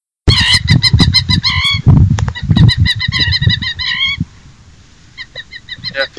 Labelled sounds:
Black-winged Lapwing (Vanellus melanopterus)
- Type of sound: flight call
- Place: Ncobo, South Africa
- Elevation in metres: 1150
- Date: 2017-04-11 10:00
- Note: Afrikaans name: Grootswartvlerkkiewiet